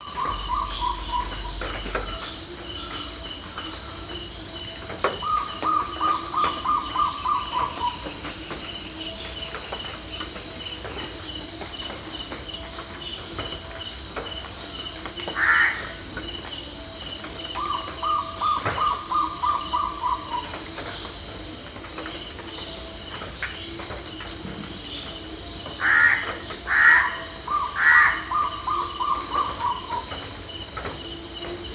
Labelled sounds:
Jungle Owlet (Glaucidium radiatum)
- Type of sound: call
- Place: Mallapuzhassery, Pathanamthitta, Kerala, India
- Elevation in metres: 10
- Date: 2019-10-13 06:00
- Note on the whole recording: A lone bird calling on a rainy morning. Recorded and processed using Yu Yureka 2/RecForge II/ocenaudio